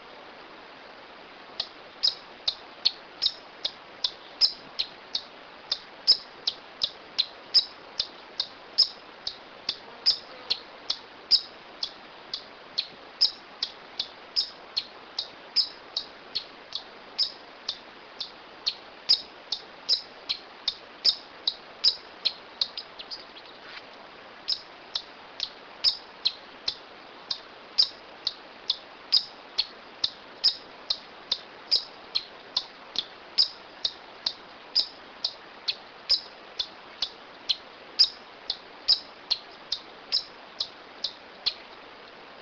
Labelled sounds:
White-vented Violetear (Colibri serrirostris)
- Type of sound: song